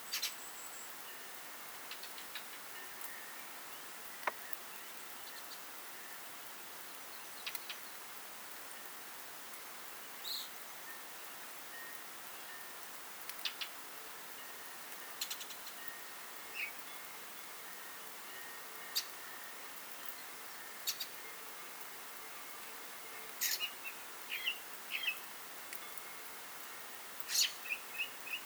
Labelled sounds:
Ring Ouzel (Turdus torquatus)